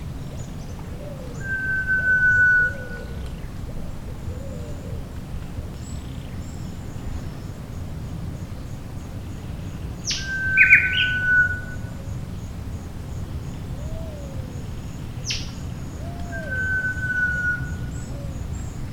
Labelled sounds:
Sunbittern (Eurypyga helias)
- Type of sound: song
- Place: Oriximiná, Pará, Brazil
- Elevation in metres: 20
- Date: 2016-07-15 07:00